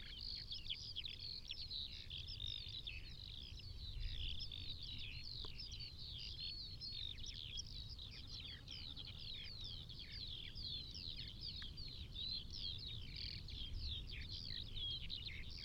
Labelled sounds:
Common Snipe (Gallinago gallinago)